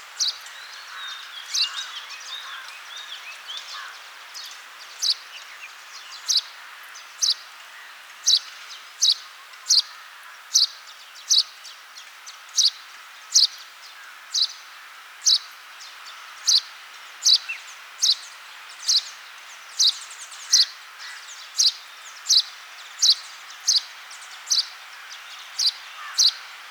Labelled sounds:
House Sparrow (Passer domesticus)
- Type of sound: call